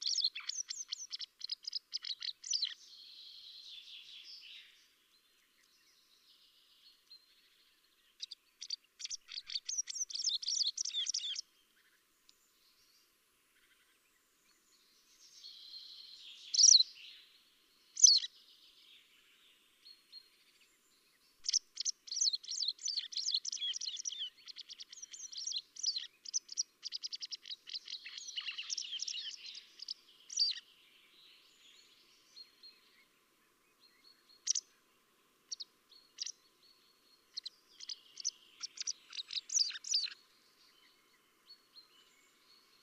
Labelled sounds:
White Wagtail (Motacilla alba)